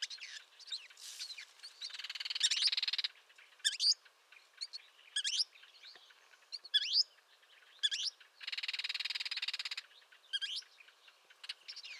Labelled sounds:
Thick-billed Kingbird (Tyrannus crassirostris)